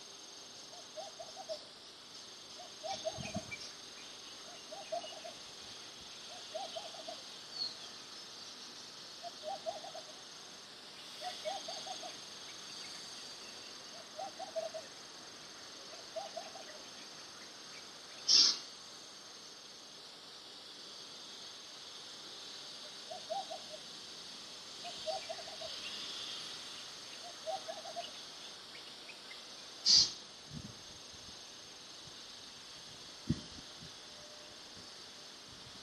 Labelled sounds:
Laughing Dove (Spilopelia senegalensis)